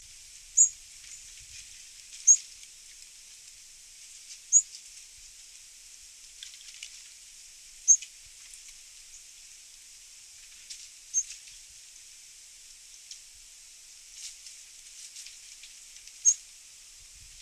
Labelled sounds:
White-crowned Sparrow (Zonotrichia leucophrys)
- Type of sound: call
- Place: Patagonia Lake State Park, AZ, United States
- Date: 2007-02-17 10:35
- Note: ID certainty 100%. (Archiv. tape 500 side A track 291 seq. A)